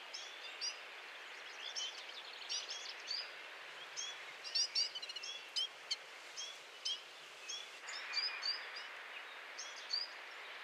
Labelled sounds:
Citril Finch (Carduelis citrinella)
- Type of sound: call
- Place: Le Reposoir, Haute-Savoie, Auvergne-Rhône-Alpes, France
- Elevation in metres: 1800
- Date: 2020-06-06 17:00